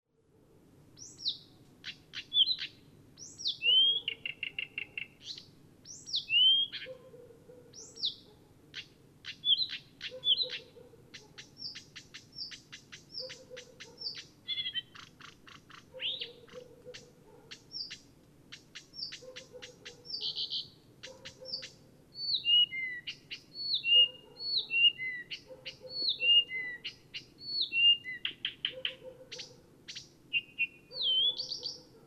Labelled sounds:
Blyth's Reed Warbler (Acrocephalus dumetorum)
- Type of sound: song
- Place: Parcewo, Podlaskie Voivodeship, Poland
- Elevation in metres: 150
- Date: 2018-06-21 00:30